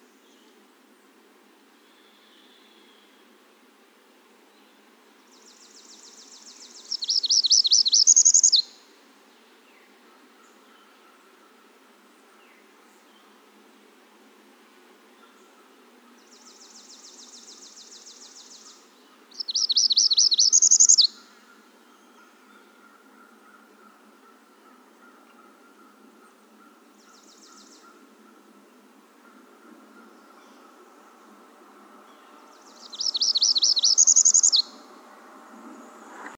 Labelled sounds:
Northern Parula (Setophaga americana)